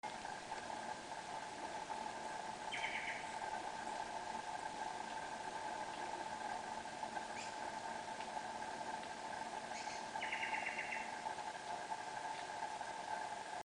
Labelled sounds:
Giant Antshrike (Batara cinerea)
- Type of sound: call
- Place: RPPN Prima Luna, Nova Trento, Santa Catarina, Brazil
- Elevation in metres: 800
- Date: 2010-05-01 11:00
- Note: Low voice, just for record